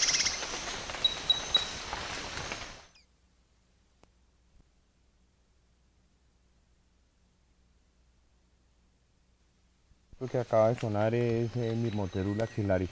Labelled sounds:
White-flanked Antwren (Myrmotherula axillaris)